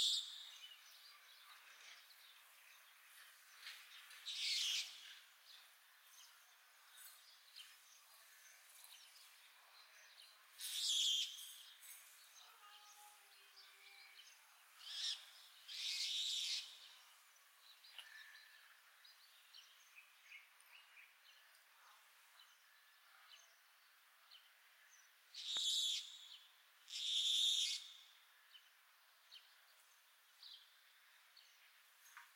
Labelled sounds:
Senegal Parrot (Poicephalus senegalus)
- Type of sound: call